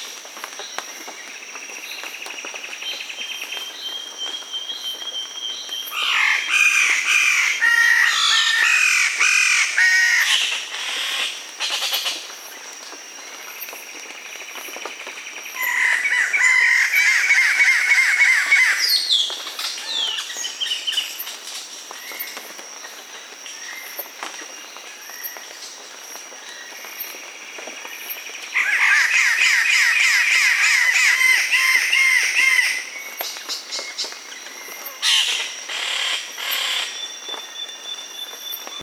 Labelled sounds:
Standardwing (Semioptera wallacii)
- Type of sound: song